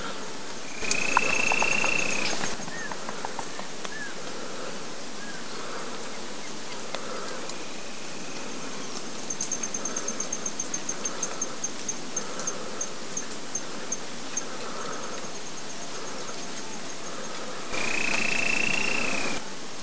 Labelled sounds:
Caatinga Antwren (Herpsilochmus sellowi)
- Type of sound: song
- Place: Turmalina, Minas Gerais, Brazil
- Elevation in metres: 500
- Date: 2018-08-11 07:30
- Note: Artificially increased the dB for the 2 cuts of the Herpsilochmus